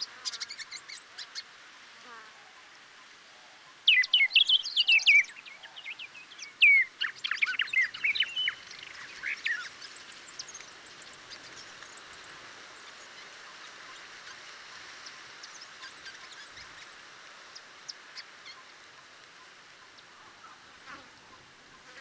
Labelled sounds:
Moustached Grass Warbler (Melocichla mentalis)
- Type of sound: song